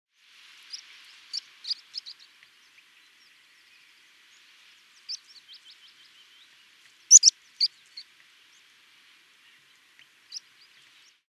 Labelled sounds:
Meadow Pipit (Anthus pratensis)
- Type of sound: flight call
- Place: Zwin, West-Vlaanderen, Belgium
- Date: 2011-04-10